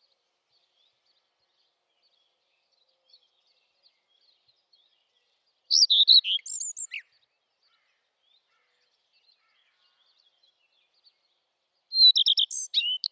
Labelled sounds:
Common Redstart (Phoenicurus phoenicurus)
- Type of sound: song